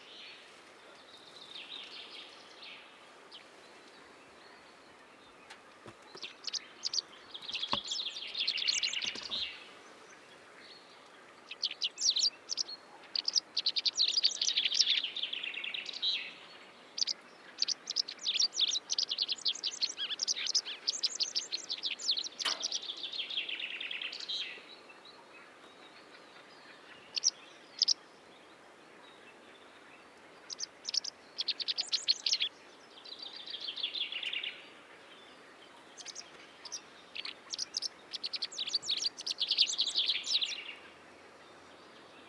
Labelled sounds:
White Wagtail (Motacilla alba)
- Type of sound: song